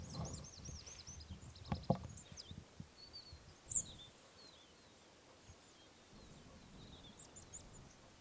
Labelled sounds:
Olive-backed Pipit (Anthus hodgsoni)
- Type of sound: flight call
- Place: Arrondissement de Brest (near Ushant), Finistere, Brittany, France
- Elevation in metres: 30
- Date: 2021-10-13 12:00